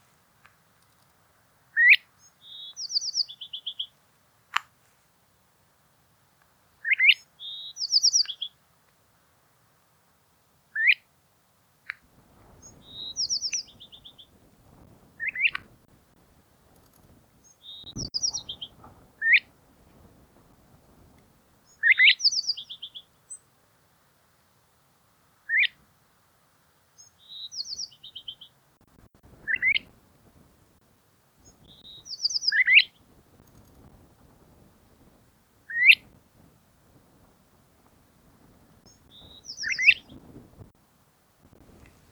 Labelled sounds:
LeConte's Thrasher (Toxostoma lecontei)
- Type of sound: call
- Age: adult
- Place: Division Creek (near Big Pine), Inyo County, California, United States
- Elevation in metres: 1400
- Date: 2021-02-05 09:30